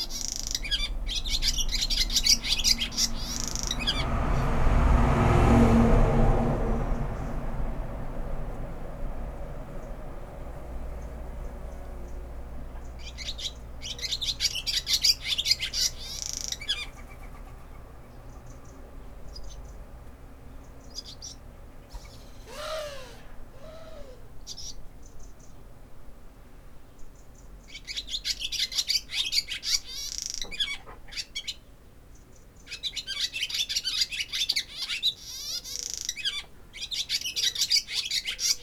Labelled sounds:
Barn Swallow (Hirundo rustica)
- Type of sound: call